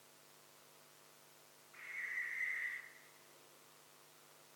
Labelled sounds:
Western Barn Owl (Tyto alba)
- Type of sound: nocturnal flight call
- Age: adult
- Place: Great Britain (near Kintore), Aberdeenshire, Scotland, United Kingdom
- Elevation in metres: 60
- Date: 2021-09-13 02:51
- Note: Part of overnight recording. High pass filter 1000Hz 6db roll off. Tascam DR-40X recorder with parabolic microphone